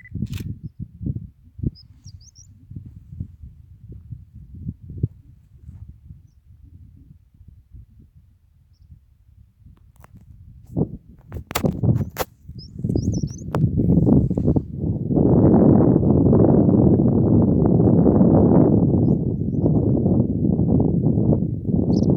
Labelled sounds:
Horned Lark (Eremophila alpestris)